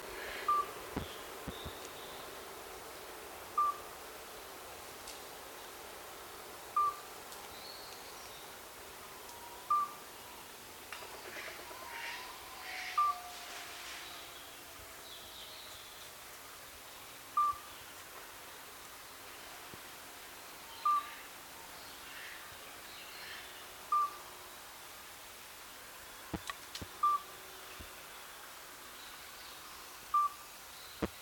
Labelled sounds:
Midwife Toad (Alytes obstetricans)
- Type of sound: advertisement call
- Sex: male
- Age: adult
- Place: Metzerlen-Mariastein, Dorneck, Solothurn, Switzerland
- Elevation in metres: 550
- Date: 2022-05-22 22:30